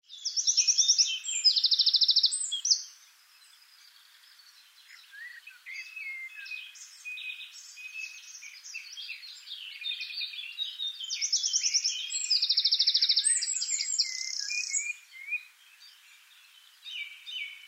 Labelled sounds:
Eurasian Wren (Troglodytes troglodytes)
- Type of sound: song
- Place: Duivenvoordseweg z, Wassenaar, ZH, Netherlands
- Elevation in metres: -0
- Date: 2013-06-06 07:40